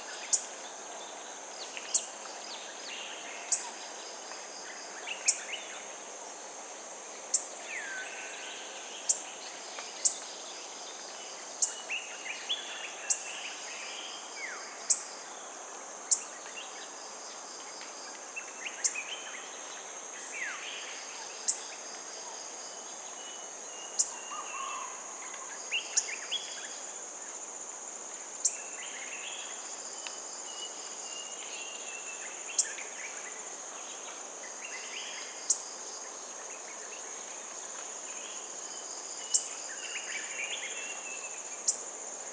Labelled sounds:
Orange-bellied Flowerpecker (Dicaeum trigonostigma)
- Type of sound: song